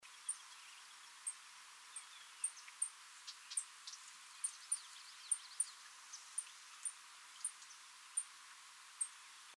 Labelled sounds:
Swamp Sparrow (Melospiza georgiana)
- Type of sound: call
- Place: Houghton Lake WRA--Boardwalk, Roscommon County, Michigan, United States
- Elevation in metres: 340
- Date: 2016-06-23 10:00